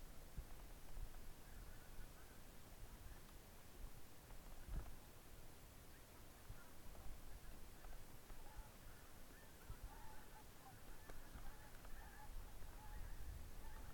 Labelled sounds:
Pink-footed Goose (Anser brachyrhynchus)
- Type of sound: flight call